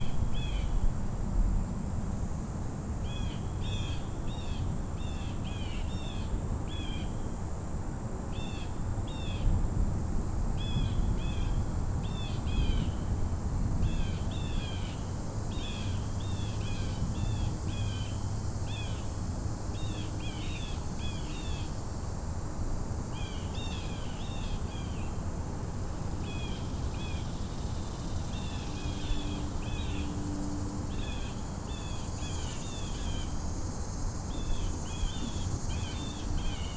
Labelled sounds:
Blue Jay (Cyanocitta cristata)
- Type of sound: call
- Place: Tredyffrin Township (near Wayne), Chester County, Pennsylvania, United States
- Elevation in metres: 50
- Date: 2016-08-12 16:44